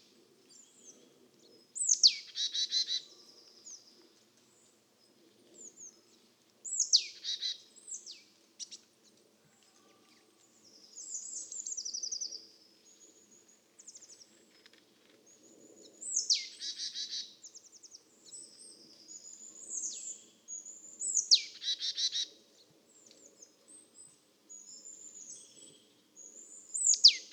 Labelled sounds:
Marsh Tit (Poecile palustris)